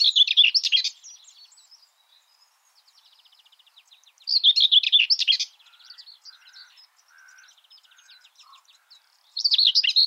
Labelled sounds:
Common Whitethroat (Curruca communis)
- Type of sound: song